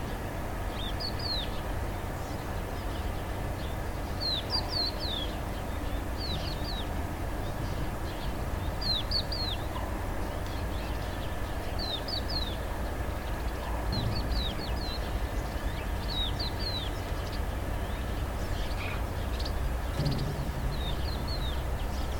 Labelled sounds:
Crested Lark (Galerida cristata)
- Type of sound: song
- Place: Alt Camp (near El Pla de Santa Maria), Tarragona, Catalunya, Spain
- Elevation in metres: 320
- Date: 2020-09-02 08:30